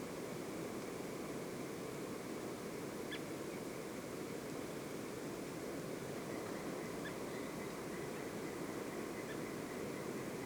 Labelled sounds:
Common Tern (Sterna hirundo)
- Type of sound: nocturnal flight call
- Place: Belz, Morbihan, Bretagne, France
- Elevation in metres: 10
- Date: 2020-04-08 21:30